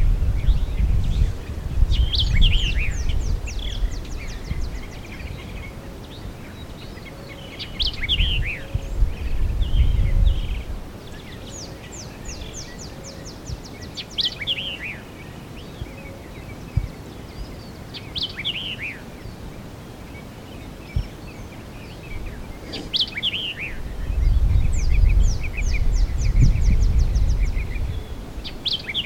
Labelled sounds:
White-eyed Vireo (Vireo griseus)
- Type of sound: song